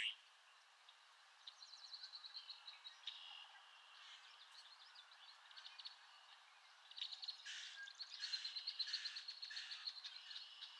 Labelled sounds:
Red-winged Blackbird (Agelaius phoeniceus)